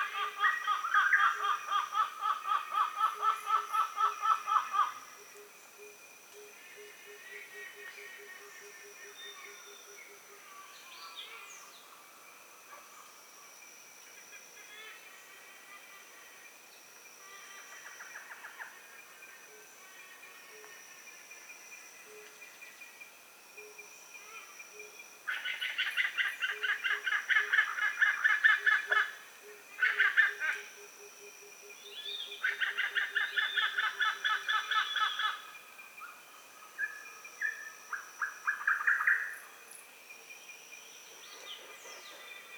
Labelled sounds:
Yellow-casqued Hornbill (Ceratogymna elata)